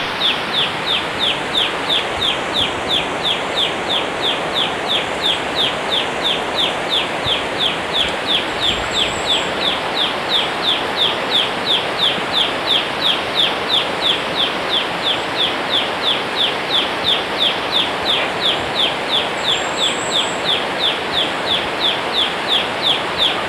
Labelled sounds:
Little Spiderhunter (Arachnothera longirostra)
- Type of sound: song
- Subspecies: prillwitzi
- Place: Gunung Gede National Park, Java, Indonesia
- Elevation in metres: 1500
- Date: 1996-04-04